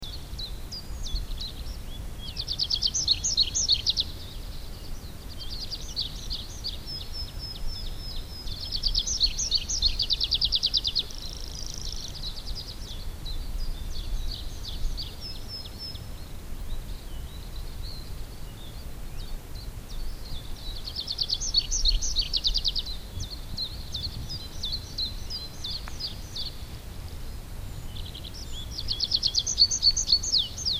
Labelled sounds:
Tree Pipit (Anthus trivialis)
- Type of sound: song
- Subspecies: trivialis
- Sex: male
- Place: Parentis-en-Born, Landes forest, Aquitaine, France
- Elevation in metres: 40
- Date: 2014-04-14 10:00
- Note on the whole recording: Bird singing loudly from tree top above the track, and then, flying down to the ground. Small pine trees and gorses